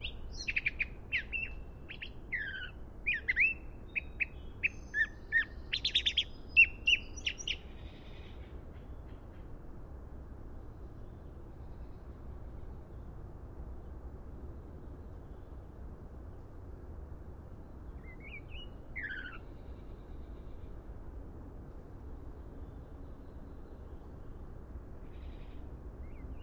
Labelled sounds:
Curve-billed Thrasher (Toxostoma curvirostre)
- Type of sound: call, song
- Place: Mx, Distrito Federal, Lomas de Bezares, Calle Colina, Mexico
- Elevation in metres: 2400
- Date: 2016-03-06 06:00